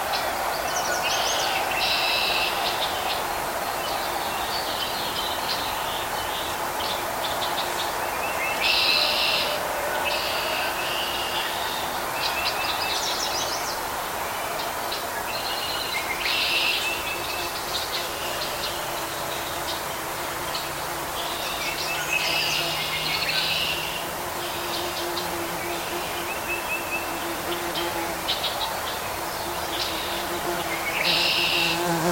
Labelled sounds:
Red-winged Blackbird (Agelaius phoeniceus)
- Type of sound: call, song
- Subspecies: phoeniceus
- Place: Yard, Croton, New York, United States
- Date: 2015-05-02 13:45
- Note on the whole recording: Songs and calls from several birds